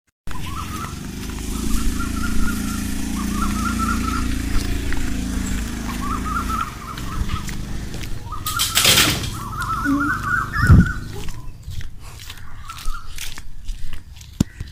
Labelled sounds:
Asian Koel (Eudynamys scolopaceus)
- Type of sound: alarm call, call, subsong
- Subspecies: scolopaceus
- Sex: female, male, uncertain
- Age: adult
- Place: Palaiyoothu, Trincomalee, Eastern Province, Sri Lanka
- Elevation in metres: 20
- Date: 2021-04-24 05:00